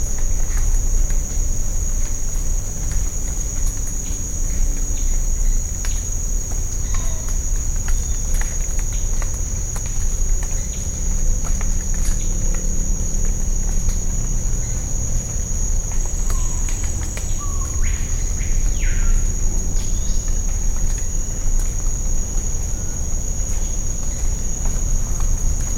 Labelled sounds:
Guianan Tyrannulet (Zimmerius acer)
- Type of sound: call
- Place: Vigia, PA, Brazil
- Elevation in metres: 10
- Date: 2014-08-20 08:00